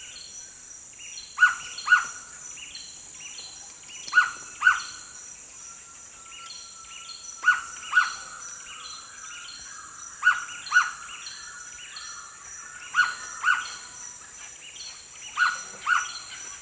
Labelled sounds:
Hooded Pitta (Pitta sordida)
- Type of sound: song
- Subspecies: mulleri
- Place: Tenegang tributary, Lower Kinabatangan River, Sabah, Borneo, Malaysia
- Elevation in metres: 10
- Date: 2018-02-20 11:00